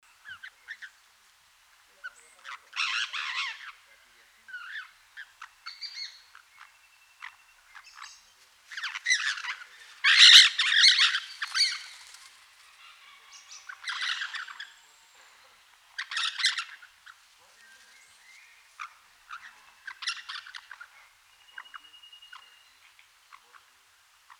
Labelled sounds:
Santa Marta Parakeet (Pyrrhura viridicata)
- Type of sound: call
- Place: Magdalena: San Lorenzo ridge, Sierra Nevada de Santa Marta, Colombia
- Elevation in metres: 2700
- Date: 2019-06-03 06:18
- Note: A group of six birds, not all of which were vocalizing. Human bg noise (I know the name)